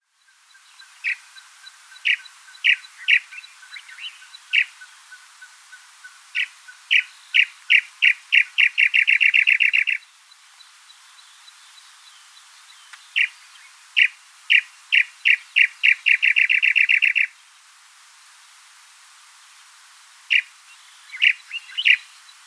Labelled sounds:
Little Rush Warbler (Bradypterus baboecala)
- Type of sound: song
- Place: Shaw Park, Bathurst District, Eastern Cape, South Africa
- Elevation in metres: 70
- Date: 2017-12-12 08:35